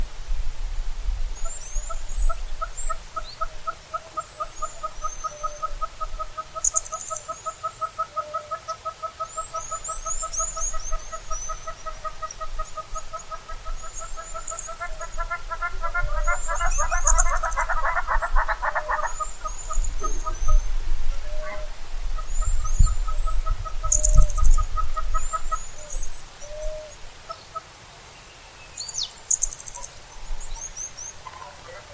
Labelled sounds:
Southern Red-billed Hornbill (Tockus rufirostris)
- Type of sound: call
- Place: Borakalalo NP, North West, South Africa
- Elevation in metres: 1000
- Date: 2016-04-27 11:40